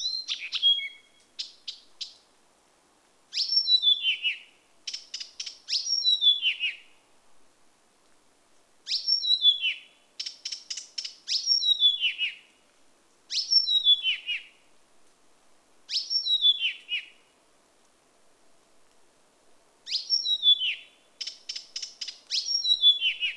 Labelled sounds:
Blyth's Reed Warbler (Acrocephalus dumetorum)